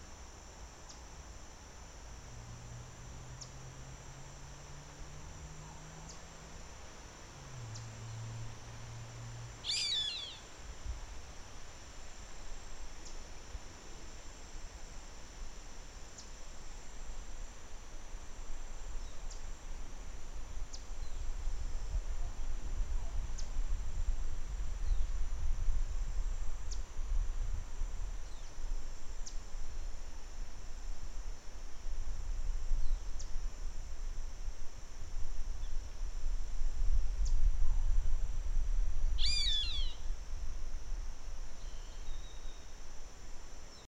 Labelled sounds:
Roadside Hawk (Rupornis magnirostris)
- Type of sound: song